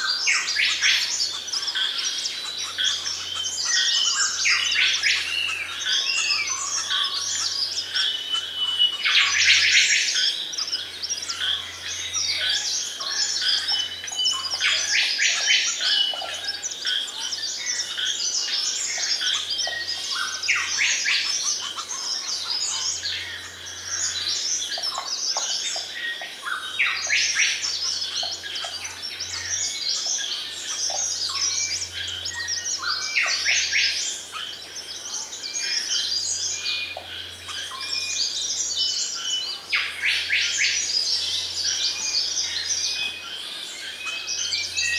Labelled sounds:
Hooded Whistler (Pachycephala implicata)
- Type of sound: song